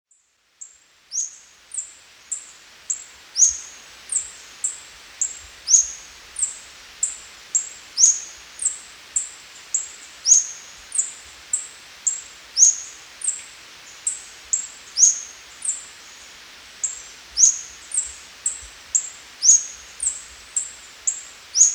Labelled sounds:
Lazuline Sabrewing (Campylopterus falcatus)
- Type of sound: song
- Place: Parque Nacional Yacambú, Lara, Venezuela
- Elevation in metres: 1500
- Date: 2006-11-02